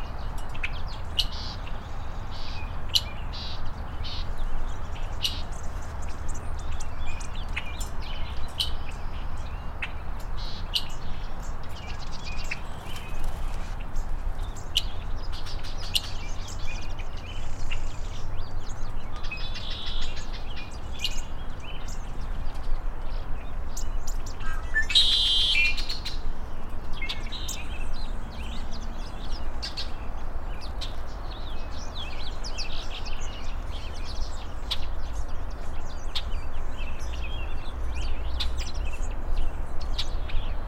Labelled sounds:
Red-winged Blackbird (Agelaius phoeniceus)
- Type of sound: call